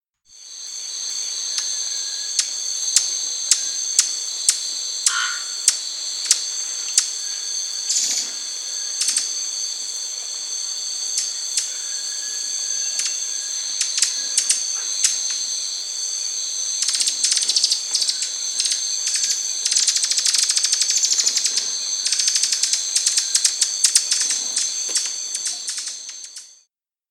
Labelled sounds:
Crimson Topaz (Topaza pella)
- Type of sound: call, song
- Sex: male
- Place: BDFFP, Amazonas state, Brazil
- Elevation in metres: 110